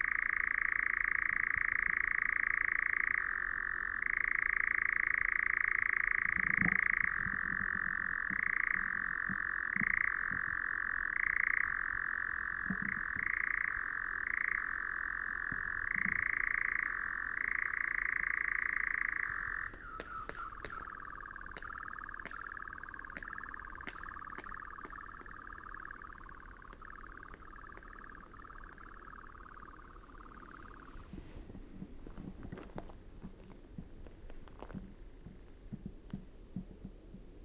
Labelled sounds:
European Nightjar (Caprimulgus europaeus)
- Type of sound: song